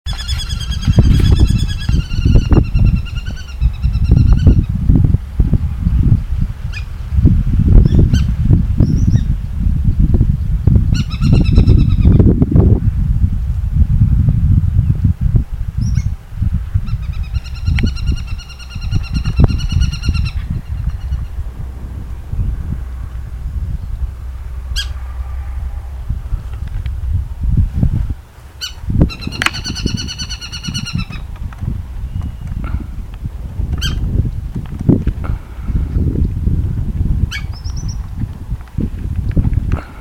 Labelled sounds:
Aplomado Falcon (Falco femoralis)
- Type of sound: song
- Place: Puerto Lopez, Rio Humea (meta), Colombia
- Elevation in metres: 100
- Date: 2010-10-11 15:33